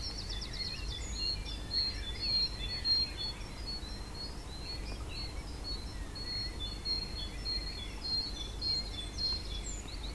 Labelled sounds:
Great Tit (Parus major)
- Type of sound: call
- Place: Roosendaal, Roosendaal, Noord-Brabant, Netherlands
- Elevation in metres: 10
- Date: 2020-04-19 06:14